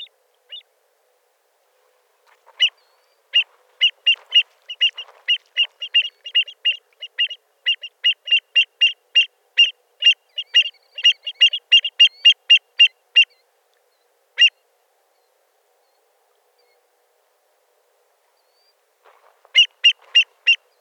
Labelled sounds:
American Avocet (Recurvirostra americana)
- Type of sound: call